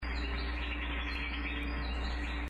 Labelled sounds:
Yellow-headed Manakin (Chloropipo flavicapilla)
- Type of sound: song
- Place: Laguna de Pedro Palo, Cundinamarca, Colombia
- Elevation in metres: 2000
- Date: 2009-01-12 08:00